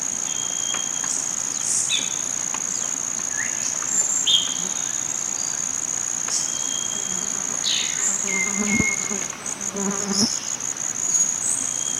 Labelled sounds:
Makira Thrush (Zoothera margaretae)
- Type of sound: song